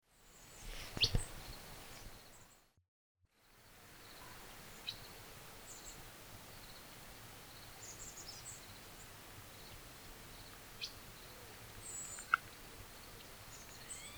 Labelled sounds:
Willow Flycatcher (Empidonax traillii)
- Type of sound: call, wit call
- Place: Cowichan Bay, Duncan, Vancouver Island, BC, Canada
- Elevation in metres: 0
- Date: 2019-08-22 08:30